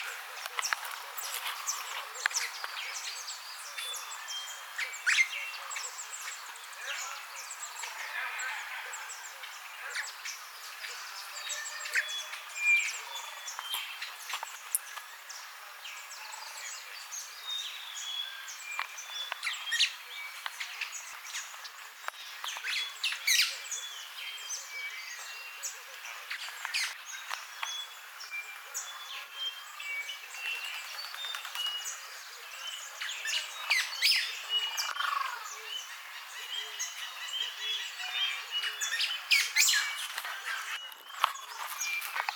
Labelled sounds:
Brown-throated Wattle-eye (Platysteira cyanea)
- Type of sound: song
- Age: adult
- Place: Awasa, Sidama, Southern Nations, Nationalities, and People's Region, Ethiopia
- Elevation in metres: 1700
- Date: 2019-10-28 08:00
- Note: Several of the unique calls ("oh no no ... what did I do") from single individual in shrubs along the lake's shore